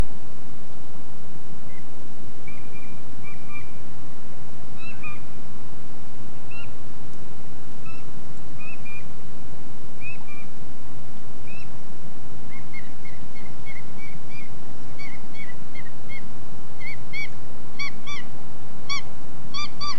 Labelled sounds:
Bar-tailed Godwit (Limosa lapponica)
- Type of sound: nocturnal flight call
- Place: Ballyvoge, Cork, County Cork, Ireland
- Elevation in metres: 50
- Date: 2021-10-20 02:00